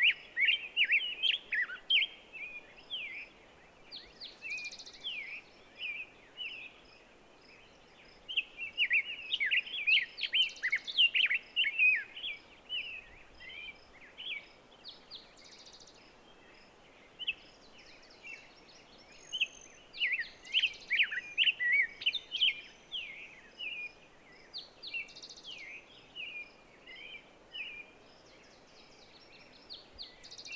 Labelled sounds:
Black-headed Grosbeak (Pheucticus melanocephalus)
- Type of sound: song